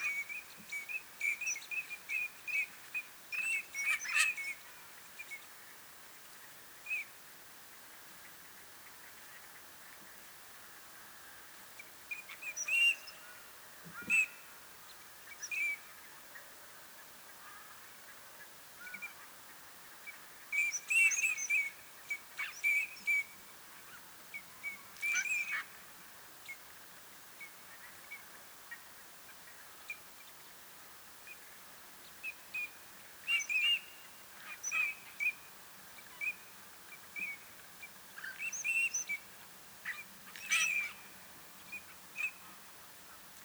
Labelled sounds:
Eurasian Teal (Anas crecca)
- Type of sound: call